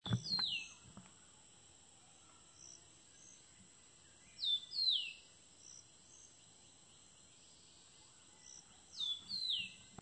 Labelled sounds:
Buff-breasted Babbler (Pellorneum tickelli)
- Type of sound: call
- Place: Si Satchanalai National Park (near Ban Kaeng), Si Satchanalai District, Sukhothai, Thailand
- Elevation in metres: 650
- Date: 2013-05-25 09:30